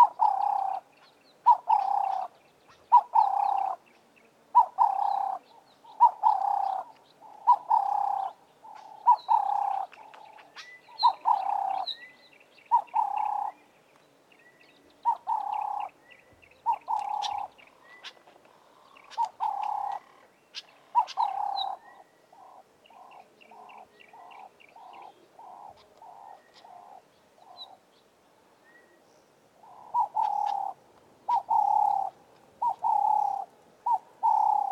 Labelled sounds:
Ring-necked Dove (Streptopelia capicola)
- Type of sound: call